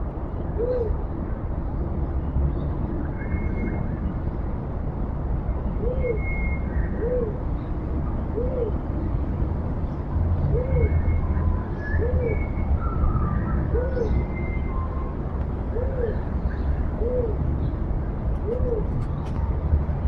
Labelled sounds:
Crested Pigeon (Ocyphaps lophotes)
- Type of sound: call
- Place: Moorooka, Australia
- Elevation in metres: 60
- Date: 2010-06-05 07:25